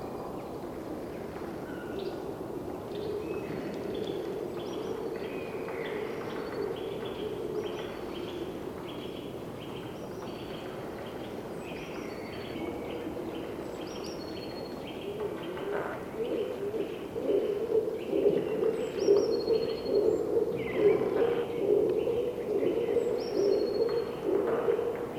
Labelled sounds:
Stock Dove (Columba oenas)
- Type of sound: song